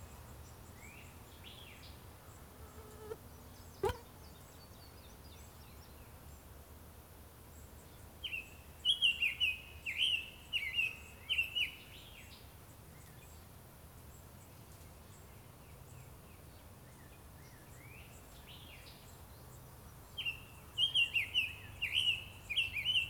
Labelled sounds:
Summer Tanager (Piranga rubra)
- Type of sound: song